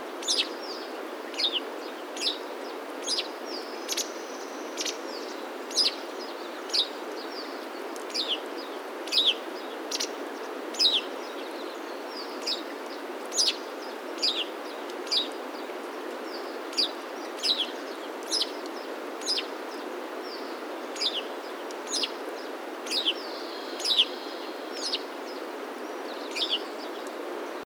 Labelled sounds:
White Wagtail (Motacilla alba)
- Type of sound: call